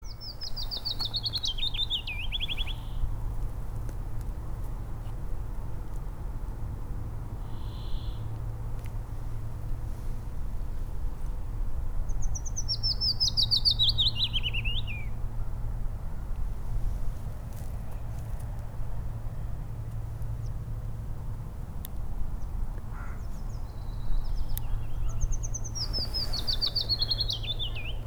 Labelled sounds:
Willow Warbler (Phylloscopus trochilus)
- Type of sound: song
- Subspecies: yakutensis
- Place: Noyabrsk, Gorod Noyabr'sk, Yamalo-Nenetskiy, Russian Federation
- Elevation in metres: 90
- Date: 2018-06-04 08:00